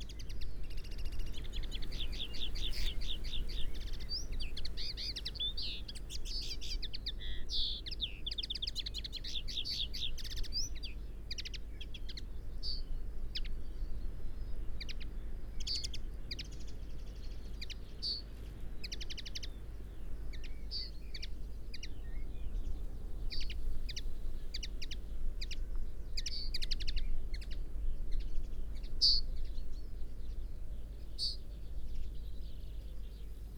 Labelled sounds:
Common Linnet (Linaria cannabina)
- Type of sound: song